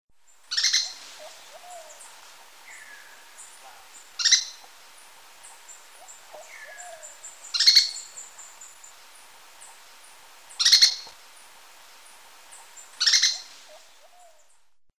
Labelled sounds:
Striped Treehunter (Thripadectes holostictus)
- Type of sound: call
- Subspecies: striatidorsus
- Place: Pichincha: Mindo area, Ecuador
- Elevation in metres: 1700